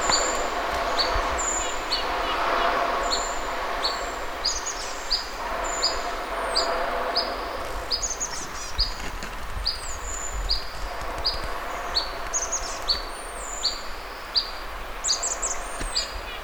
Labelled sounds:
Hammond's Flycatcher (Empidonax hammondii)
- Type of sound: call